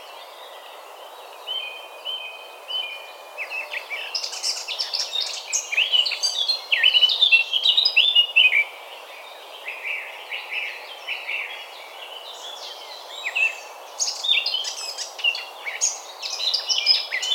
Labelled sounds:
Eurasian Blackcap (Sylvia atricapilla)
- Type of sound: song